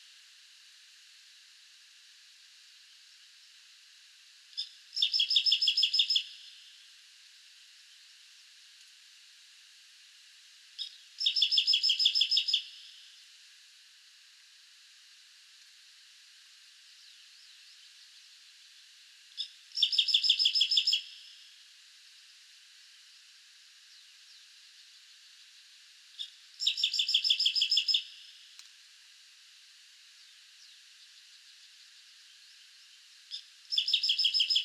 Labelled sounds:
Canyon Towhee (Melozone fusca)
- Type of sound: dawn song